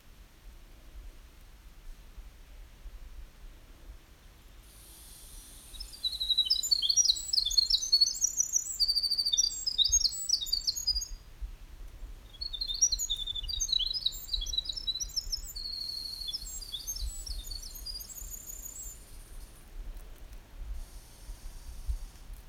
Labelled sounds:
Winter Wren (Troglodytes hiemalis)
- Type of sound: song